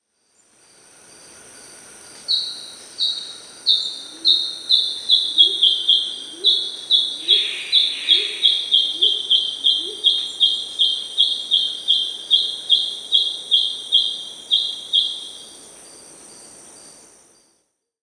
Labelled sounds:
White-throated Treecreeper (Cormobates leucophaea)
- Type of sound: song
- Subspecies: minor
- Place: Mt Lewis, Atherton Tableland, Qld, Australia
- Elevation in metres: 1000
- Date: 2017-01-19 08:00